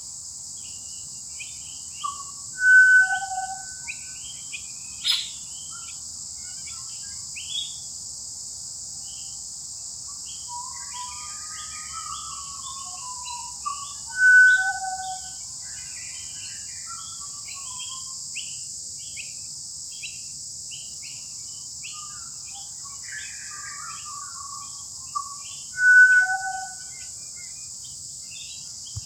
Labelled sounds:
Pied Butcherbird (Cracticus nigrogularis)
- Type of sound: song